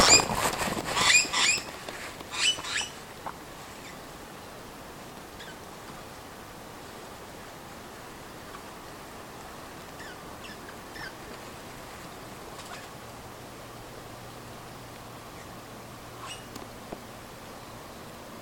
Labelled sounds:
Crimson Rosella (Platycercus elegans)
- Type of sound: flight call
- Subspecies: nigrescens
- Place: Topaz, Tablelands Regional, Queensland, Australia
- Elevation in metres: 750
- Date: 2020-05-25 07:00